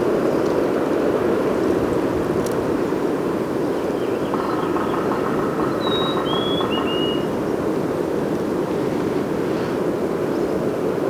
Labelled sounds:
Mountain Chickadee (Poecile gambeli)
- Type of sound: song